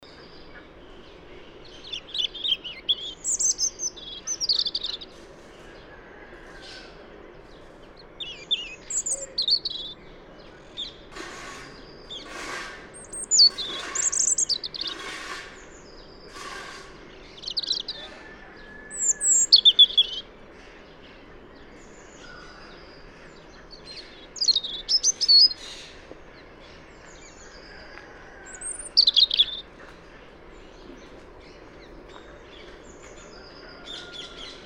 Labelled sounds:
European Robin (Erithacus rubecula)
- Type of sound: song
- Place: Kentrikos Tomeas Athinon (near Athina), Attica, Attica, Greece
- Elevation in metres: 90
- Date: 2017-03-17 07:00